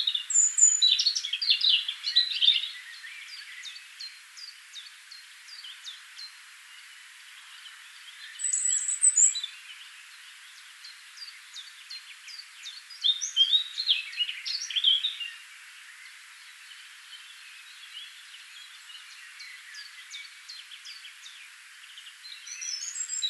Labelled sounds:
European Robin (Erithacus rubecula)
- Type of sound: song